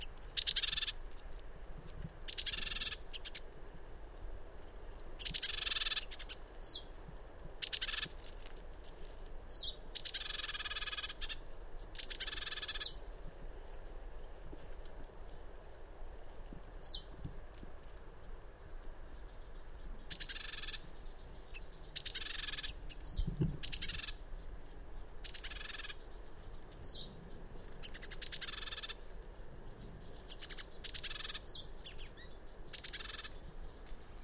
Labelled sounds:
Bridled Titmouse (Baeolophus wollweberi)
- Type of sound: call, song
- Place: San Augustin Etla, camino al bosque, Mexico
- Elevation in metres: 1900
- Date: 2017-01-01 09:00
- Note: wildtronics mono amplified DR05 equipment handled